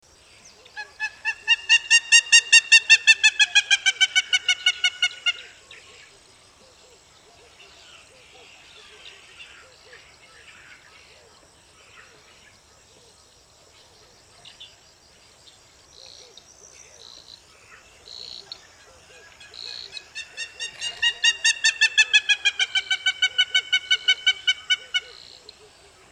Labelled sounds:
Hamerkop (Scopus umbretta)
- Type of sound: call
- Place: Lake Ziway, Ethiopia
- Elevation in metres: 1600
- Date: 2014-12-29 15:30
- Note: calls from one of a pair of birds sitting in a small snag at the edge of a large wetland